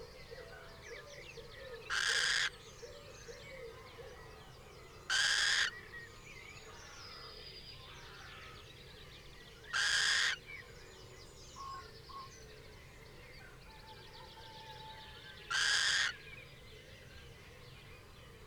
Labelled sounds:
Little Owl (Athene noctua)
- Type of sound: call